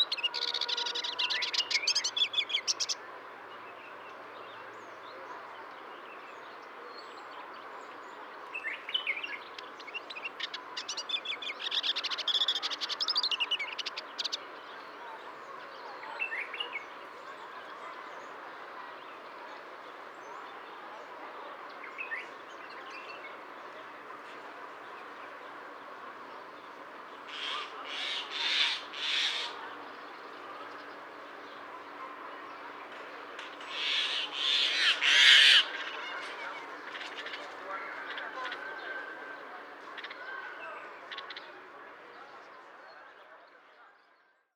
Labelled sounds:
Sykes's Warbler (Iduna rama)
- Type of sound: song